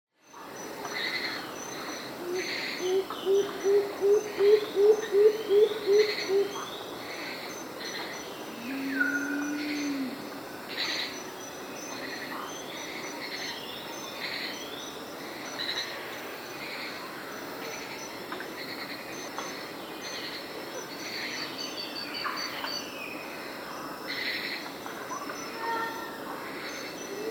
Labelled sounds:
Superb Fruit Dove (Ptilinopus superbus)
- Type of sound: song
- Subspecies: superbus
- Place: Kaitare'ei, Kunua District, Autonomous Region of Bougainville, Papua New Guinea
- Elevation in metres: 700
- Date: 2019-10-23 06:25